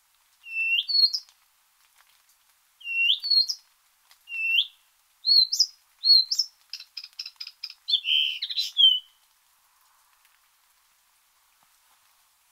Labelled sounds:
Blyth's Reed Warbler (Acrocephalus dumetorum)